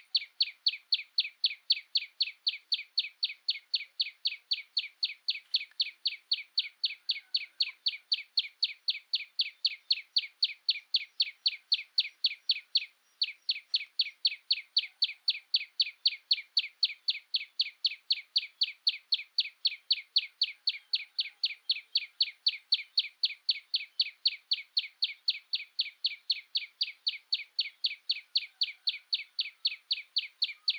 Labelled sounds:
Common Tailorbird (Orthotomus sutorius)
- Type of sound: song